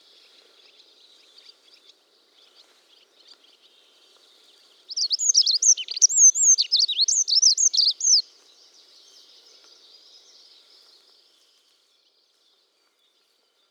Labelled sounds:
Olive-backed Pipit (Anthus hodgsoni)
- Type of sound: song